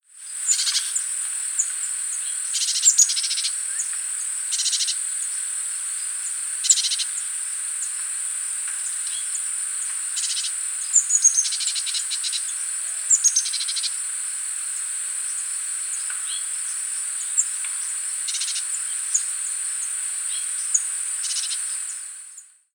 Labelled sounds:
Bridled Titmouse (Baeolophus wollweberi)
- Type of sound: call
- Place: Page Springs Fish Hatchery, Bubbling Springs site, Yavapai county, Arizona, United States
- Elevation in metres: 1100
- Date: 2017-07-02 18:00
- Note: Calls of foraging group